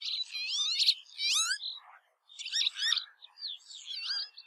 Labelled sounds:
Northern Lapwing (Vanellus vanellus)
- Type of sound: flight call
- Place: Kortrijk, West Flanders, Flanders, Belgium
- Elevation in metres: 50
- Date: 2014-03-03 11:55